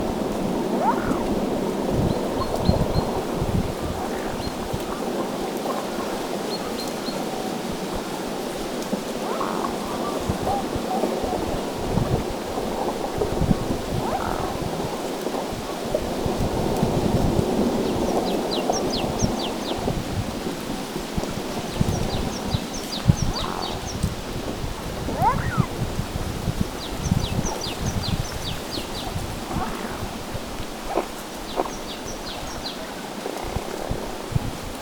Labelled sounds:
Mute Swan (Cygnus olor)
- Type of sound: song
- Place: Kålsö NR, Mörkö, Stockholms län, Sweden
- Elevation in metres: 0
- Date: 2016-03-01 10:00
- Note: Heard from open water in a mainly iced over lake